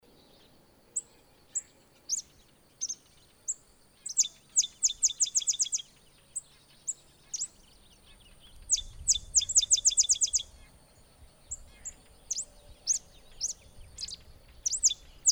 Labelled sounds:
Botteri's Sparrow (Peucaea botterii)
- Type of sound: song
- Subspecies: arizonae
- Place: San Bernardino National Wildlife Refuge, Cochise County, Arizona, United States
- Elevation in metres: 1100
- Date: 2011-08-13 09:24
- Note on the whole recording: eventually transitions into the classic song briefly; 2nd cut of this individual as divided